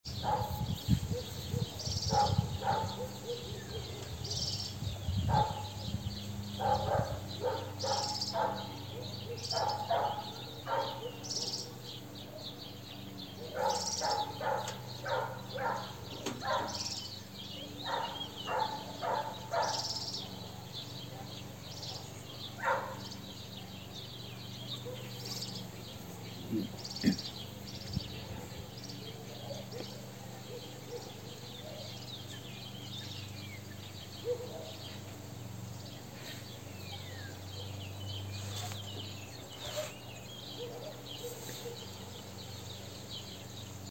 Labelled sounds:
European Serin (Serinus serinus)
- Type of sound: alarm call, call
- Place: Cuenca Alta del Manzanares (near Soto del Real), Madrid, Comunidad de Madrid, Spain
- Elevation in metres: 950
- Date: 2020-05-17 18:15